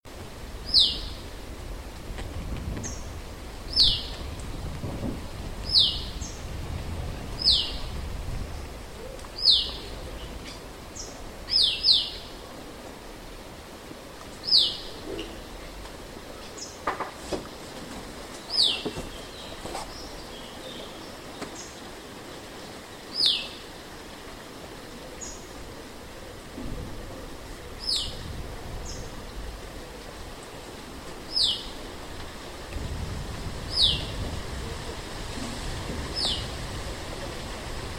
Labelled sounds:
Singing Starling (Aplonis cantoroides)
- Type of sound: call
- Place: Isaisao Resort near Suavanao, Isabel Province, Solomon Islands
- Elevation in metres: 40
- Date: 2014-09-18 08:00